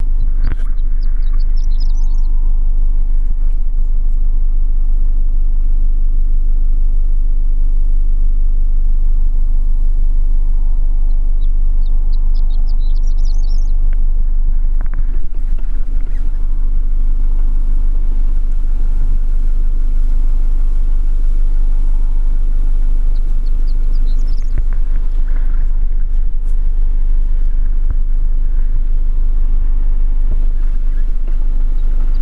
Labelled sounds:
Horned Lark (Eremophila alpestris)
- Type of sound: song
- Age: adult
- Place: Wood River, Hall County, Nebraska, United States
- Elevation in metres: 600
- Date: 2022-03-16 13:00
- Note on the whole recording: Unmodified recording. Car engine can be heard. Single Horned Lark landed in agricultural field next to road and sang what Nathan Pieplow calls a "short song," which is fastest and highest at the end. American Pipit can be heard (barely) in the distance just after 1:00